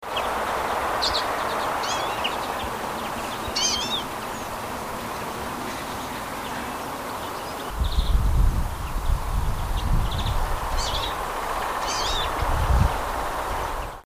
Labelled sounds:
Lesser Redpoll (Acanthis cabaret)
- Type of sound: flight call
- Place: Send, Surrey, England, United Kingdom
- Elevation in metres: 25